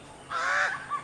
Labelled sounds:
Pied Crow (Corvus albus)
- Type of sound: flight call
- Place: Kataba1 (near Kafountine), Bignona, Ziguinchor Region, Senegal
- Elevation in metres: 0
- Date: 2023-12-12 11:00
- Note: 1 ind. in flight. +6dB